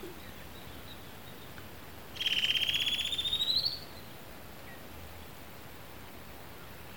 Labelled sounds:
Red-billed Scythebill (Campylorhamphus trochilirostris)
- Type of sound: call
- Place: Santuario de Flora y Fauna Los Flamencos, La Guajira, Colombia
- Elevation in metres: 0
- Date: 2018-02-17 06:50